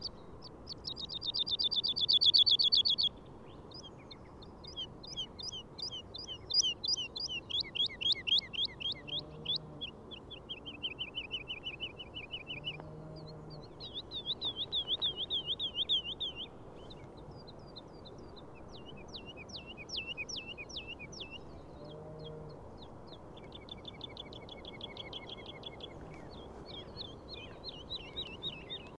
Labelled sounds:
Woodlark (Lullula arborea)
- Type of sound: song